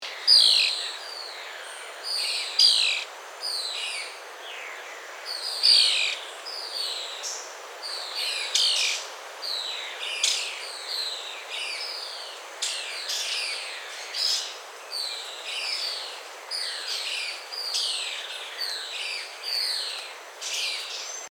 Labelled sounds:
Ocellated Antbird (Phaenostictus mcleannani)
- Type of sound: call
- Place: Ibe Igar Trail, Nusagandi, Panama Province, Panama
- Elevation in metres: 400
- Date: 2009-03-18 09:00
- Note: calls from up to 8 birds at a large antswarm